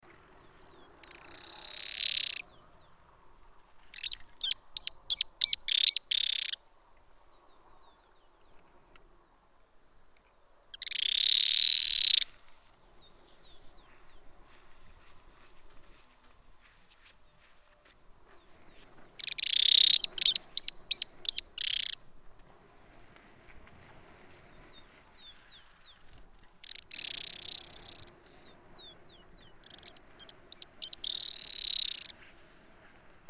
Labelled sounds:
Band-tailed Earthcreeper (Ochetorhynchus phoenicurus)
- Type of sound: song
- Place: Posesion Road near Monte Aymond, XII Region, Chile
- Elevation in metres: 45
- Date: 2011-10-26 12:10